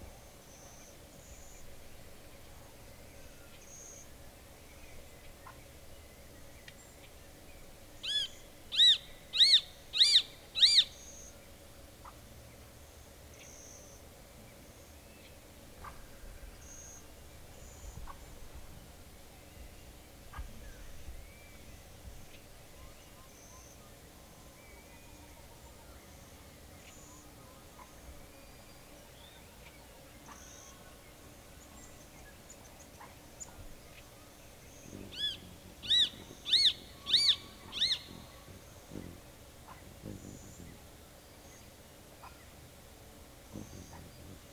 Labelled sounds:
Roadside Hawk (Rupornis magnirostris)
- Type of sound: song